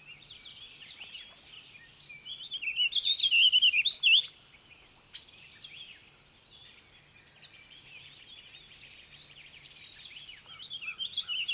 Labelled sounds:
Warbling Vireo (Vireo gilvus)
- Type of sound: song